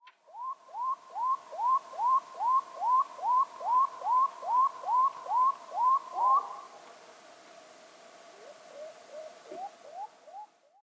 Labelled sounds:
Fiery-necked Nightjar (Caprimulgus pectoralis)
- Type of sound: call
- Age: adult
- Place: JB Marks Local Municipality (near Buffelsvallei), Southern DC, North West, South Africa
- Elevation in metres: 1500
- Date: 2021-07-10 07:00
- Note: Wind up call